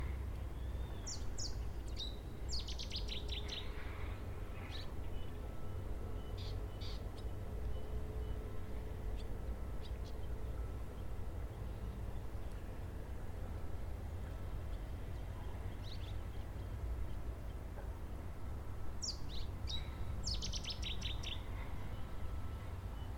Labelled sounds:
Cetti's Warbler (Cettia cetti)
- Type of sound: song
- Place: Alt Camp (near El Pla de Santa Maria), Tarragona, Catalunya, Spain
- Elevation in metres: 320
- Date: 2020-09-01 08:30